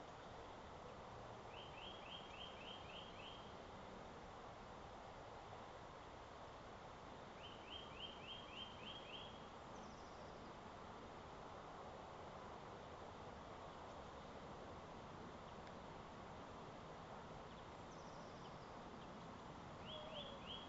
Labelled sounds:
Eurasian Nuthatch (Sitta europaea)